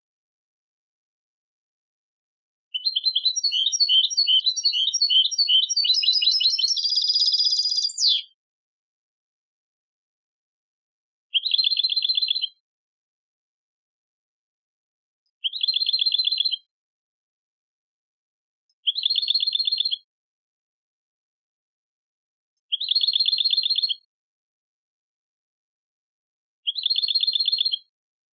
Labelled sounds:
European Goldfinch (Carduelis carduelis)
- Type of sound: song